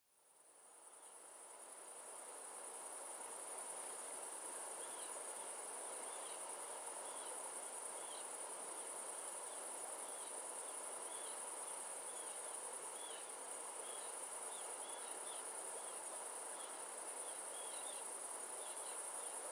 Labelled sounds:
Arctic Tern (Sterna paradisaea)
- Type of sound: nocturnal flight call
- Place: Landsort, Nynäshamn Municipality, Stockholms län, Sweden
- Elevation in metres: 10
- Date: 2022-08-14 22:30